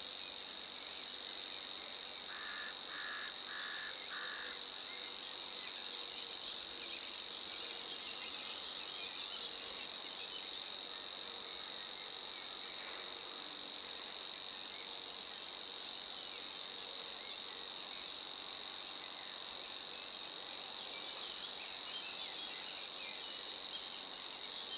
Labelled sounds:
Savi's Warbler (Locustella luscinioides)